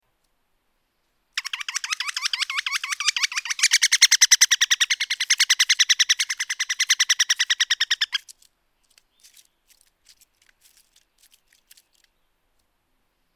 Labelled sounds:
American Three-toed Woodpecker (Picoides dorsalis)
- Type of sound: call
- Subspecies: dorsalis
- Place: Marma Lake, Eagle Co., Colorado, United States
- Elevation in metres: 2810
- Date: 2012-06-01 08:20
- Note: response to playbck; calls from a pair of birds after they separated from a third bird with which they were reacting aggresively. The male bird is giving the 'wicka' calls, and the female the rattle